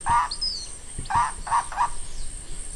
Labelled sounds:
Turquoise-browed Motmot (Eumomota superciliosa)
- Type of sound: song
- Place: Pijijiapan, Chiapas, Mexico
- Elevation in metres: 0
- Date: 2017-09-06 12:30